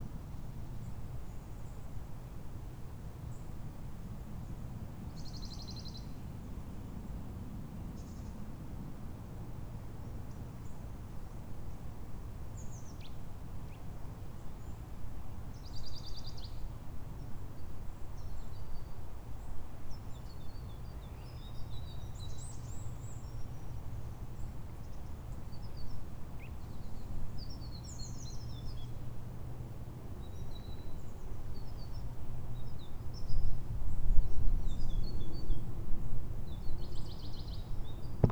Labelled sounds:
Western Bonelli's Warbler (Phylloscopus bonelli)
- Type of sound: song
- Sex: male
- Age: adult
- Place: Mata da Machada, Portugal
- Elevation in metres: 10
- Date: 2022-06-14 18:41